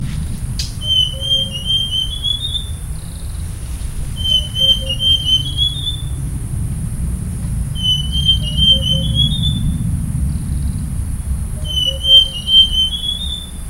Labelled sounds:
Pale Blue Flycatcher (Cyornis unicolor)
- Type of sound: call, song
- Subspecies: cyanopolia
- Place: Yang Highlands, Gading, Probolinggo, Jawa Timur, Indonesia
- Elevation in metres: 1800
- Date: 1989-07-02 14:40